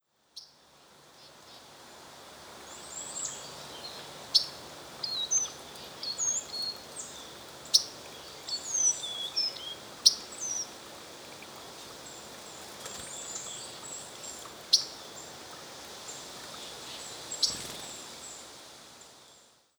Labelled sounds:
Painted Bunting (Passerina ciris)
- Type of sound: call
- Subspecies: ciris
- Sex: female
- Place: Skidaway Island, Chatham County, GA USA, United States
- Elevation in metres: 0
- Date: 2019-06-18 08:00
- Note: This is a sharp[ chip note which is often made by the female of the species, which does not sing